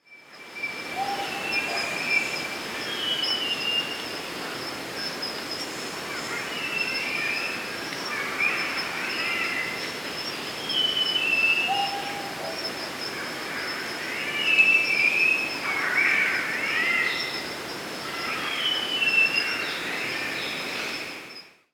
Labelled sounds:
Russet-tailed Thrush (Zoothera heinei)
- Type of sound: song
- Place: Wallaman Falls Rd, Girringun National Park, Queensland, Australia
- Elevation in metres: 600
- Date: 2018-09-07 17:30